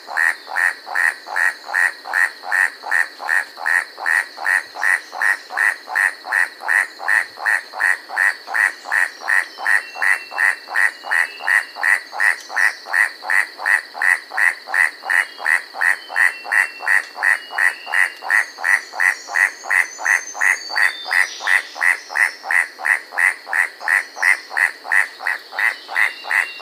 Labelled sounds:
White-striped Forest Rail (Rallicula leucospila)
- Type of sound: song